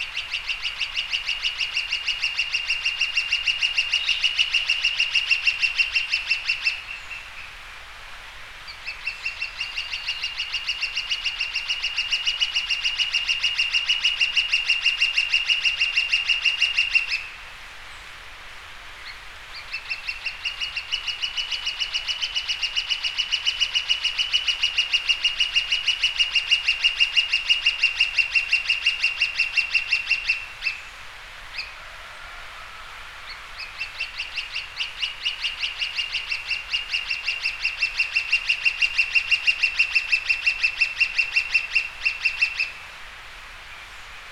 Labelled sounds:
Planalto Woodcreeper (Dendrocolaptes platyrostris)